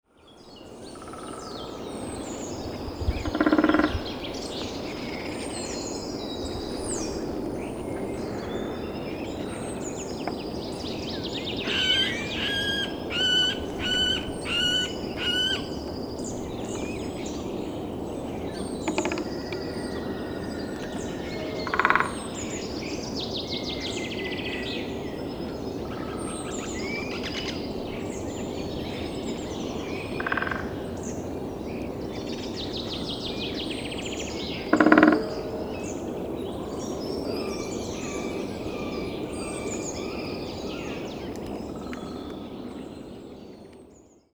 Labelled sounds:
Great Spotted Woodpecker (Dendrocopos major)
- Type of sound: drumming
- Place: Waldpark, Mannheim, Germany
- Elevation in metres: 97
- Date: 2010-03-09 7:10